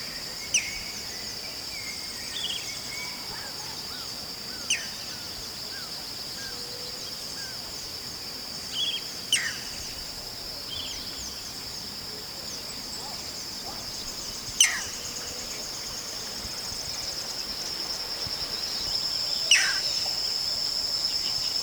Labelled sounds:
Striated Heron (Butorides striata)
- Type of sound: flight call
- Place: Campo Mourão, Paraná, Brazil
- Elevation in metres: 650
- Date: 2015-11-05 06:30